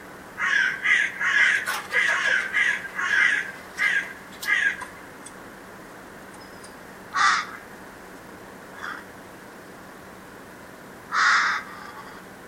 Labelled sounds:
Hooded Crow (Corvus cornix)
- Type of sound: call
- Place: Berlin-Kreuzberg, Germany
- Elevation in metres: 40
- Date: 2022-08-22 07:53